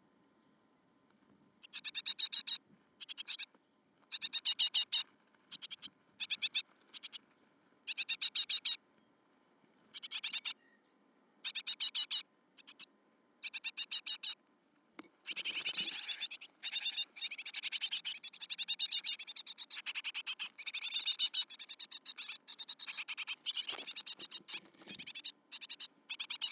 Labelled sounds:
Great Tit (Parus major)